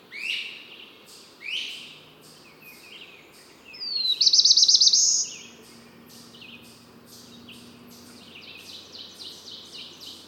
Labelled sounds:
Black-throated Blue Warbler (Setophaga caerulescens)
- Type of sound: song
- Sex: male
- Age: adult
- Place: Lancy Brook Wetlands Brookline / Mason, Hillsborough County, New Hampshire, United States
- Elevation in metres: 110
- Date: 2021-06-20 10:30